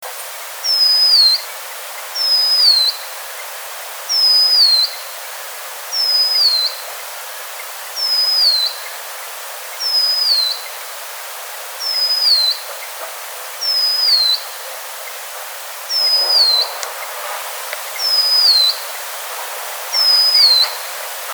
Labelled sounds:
Band-winged Nightjar (Systellura longirostris)
- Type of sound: song
- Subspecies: ruficervix
- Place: R. N. Rio Blanco, Caldas, Colombia
- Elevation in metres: 2600
- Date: 2007-12-29 05:30